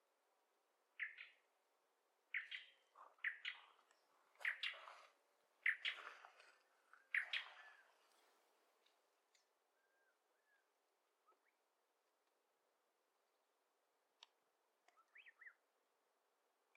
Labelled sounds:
Plain-tailed Wren (Pheugopedius euophrys)
- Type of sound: call, song
- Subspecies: euophrys
- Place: Calacali (near Quito), Metropolitan District of Quito, Pichincha, Ecuador
- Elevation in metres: 2700
- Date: 2016-01-26 10:00
- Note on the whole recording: whisper-song; single bird approaches speaker and sings quietly